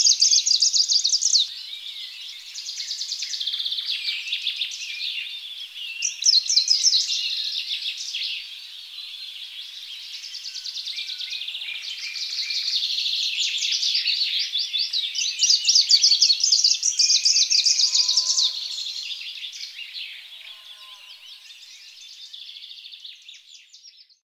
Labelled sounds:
Greenish Warbler (Phylloscopus trochiloides)
- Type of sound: song